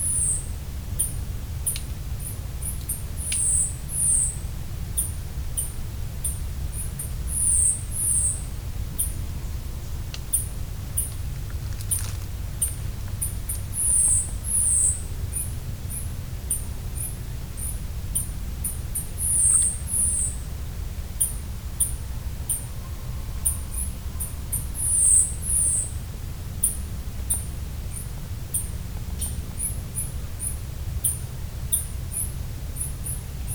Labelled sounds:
Pectoral Sparrow (Arremon taciturnus)